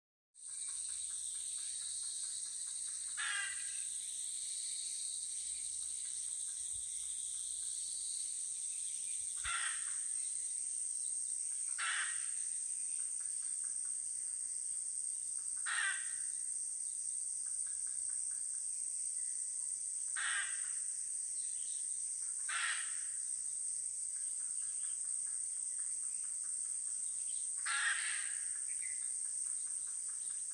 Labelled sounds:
Red Junglefowl (Gallus gallus)
- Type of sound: aberrant, call
- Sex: female
- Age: adult
- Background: Cicadas(Insect)
- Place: Gelephu, Bhutan
- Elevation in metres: 221
- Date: 2020-04-29 03:00